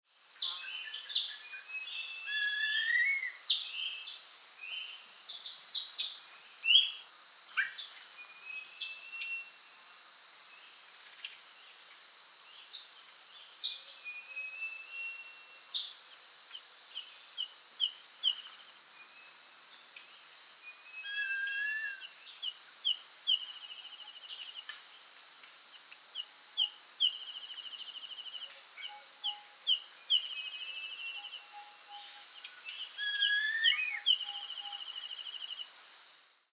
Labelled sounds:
Green-backed Woodpecker (Campethera cailliautii)
- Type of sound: call
- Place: Kirimia, Semuliki National Park, Bundibugyo, Western Region, Uganda
- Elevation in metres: 700
- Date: 2015-03-09 08:53